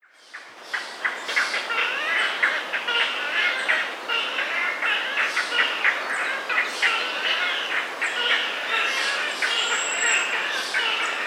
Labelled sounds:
Isabelline Bush-hen (Amaurornis isabellina)
- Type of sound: song
- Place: Gunung Mahawu, Minahasa, North Sulawesi, Indonesia
- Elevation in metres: 1300
- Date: 2023-07-26 09:51